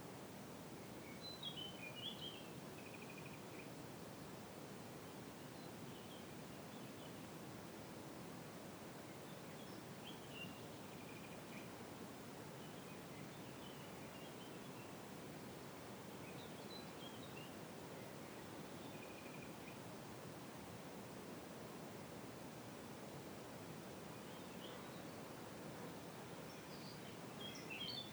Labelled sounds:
Eurasian Blackcap (Sylvia atricapilla)